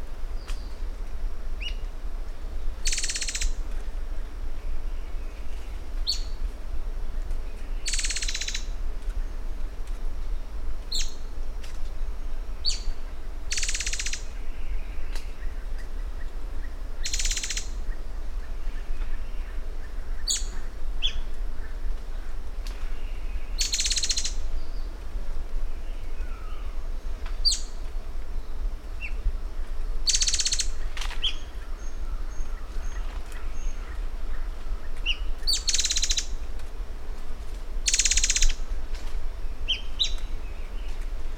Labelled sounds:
Ferruginous Antbird (Drymophila ferruginea)
- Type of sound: call